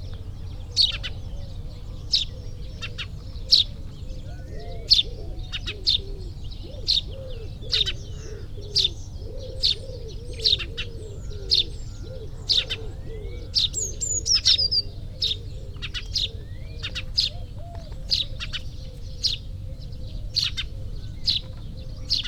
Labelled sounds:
Eurasian Tree Sparrow (Passer montanus)
- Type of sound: call